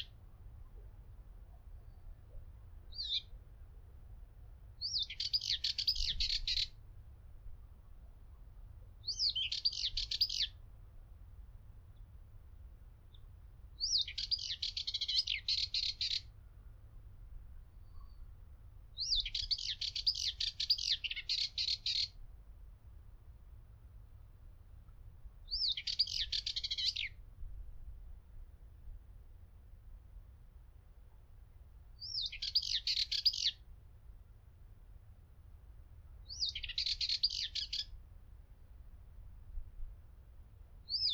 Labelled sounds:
Sardinian Warbler (Curruca melanocephala)
- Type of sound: song